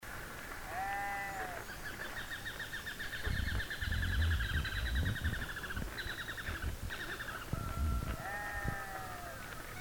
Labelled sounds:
Silvery-throated Spinetail (Synallaxis subpudica)
- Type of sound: song
- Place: Lago de Tota, Boyacá, Colombia
- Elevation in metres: 3000
- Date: 2015-02-19 07:30